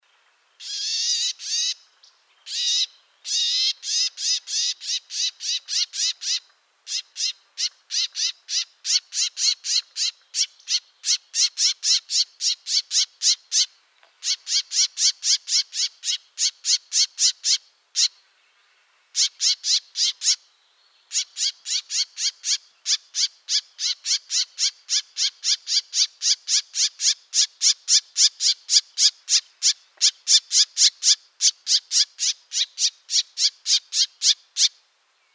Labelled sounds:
House Wren (Troglodytes aedon)
- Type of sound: call
- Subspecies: cahooni
- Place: Mesa El Campanero, Yécora, Sonora, Mexico
- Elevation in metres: 2000
- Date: 2013-08-16 07:46
- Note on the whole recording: fussing for unknown reason